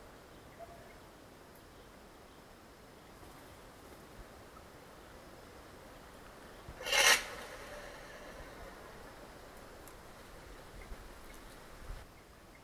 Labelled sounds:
Crow Honeyeater (Gymnomyza aubryana)
- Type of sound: call